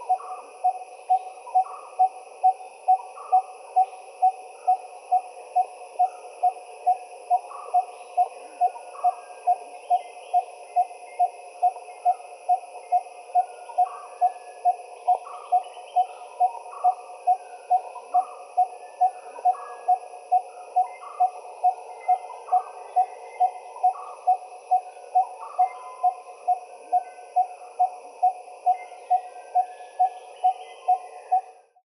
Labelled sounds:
Malabar Barbet (Psilopogon malabaricus)
- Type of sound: song